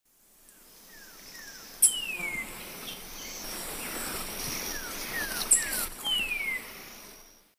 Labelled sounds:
Orange-headed Tanager (Thlypopsis sordida)
- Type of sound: call
- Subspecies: chrysopis
- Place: Sucumbíos: 'Sacha Lodge', n bank Río Napo, Ecuador
- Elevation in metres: 220